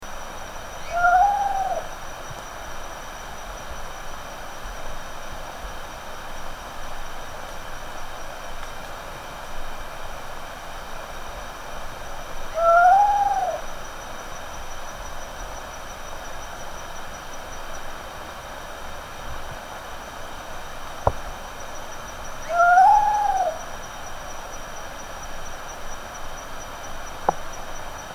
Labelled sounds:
Tawny-browed Owl (Pulsatrix koeniswaldiana)
- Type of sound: call
- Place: Monte Alegre, Telêmaco Borba, Paraná, Brazil
- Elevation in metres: 850
- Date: 2012-03-24 19:30
- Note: FNJV 29467 - Casa da Floresta